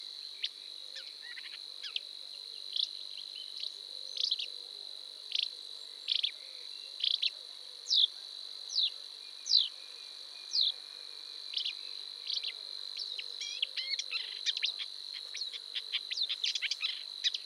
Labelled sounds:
Marsh Warbler (Acrocephalus palustris)
- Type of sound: song
- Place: Gif-sur-Yvette, Essonne, Île-de-France, France
- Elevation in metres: 70
- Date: 2020-06-25 21:30